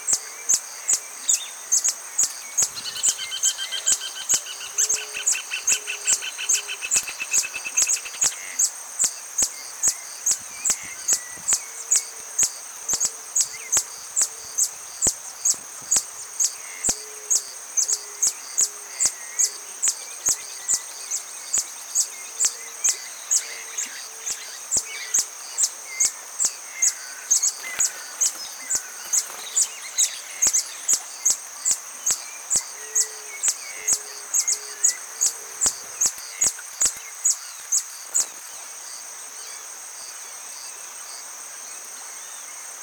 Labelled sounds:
Planalto Hermit (Phaethornis pretrei)
- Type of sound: song